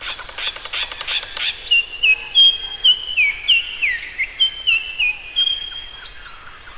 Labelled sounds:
Altamira Oriole (Icterus gularis)
- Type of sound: song
- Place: Zipolite, Oaxaca, Mexico
- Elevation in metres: 0
- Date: 2001-03-15 09:00
- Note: ID certainty 90%. (Archiv. tape 123 side A track 14 seq. A)